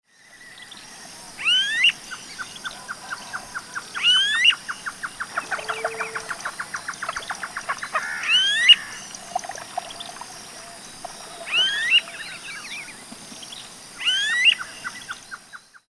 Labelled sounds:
Smooth-billed Ani (Crotophaga ani)
- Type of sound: canto
- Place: Sítio Pau Preto, Potengi-CE, Ceará, Brazil
- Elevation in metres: 560
- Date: 2017-06-03 08:05
- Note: remarks:7 indivíduos visualizados; habitat:Mata Seca; recorder:Sony PCM-M10; microphone:Sennheiser ME-066; volume setting:6.; weather:Nublado